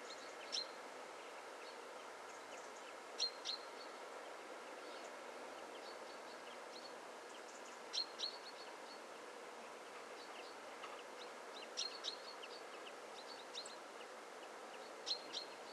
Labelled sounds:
Common Chaffinch (Fringilla coelebs)
- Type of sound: flight call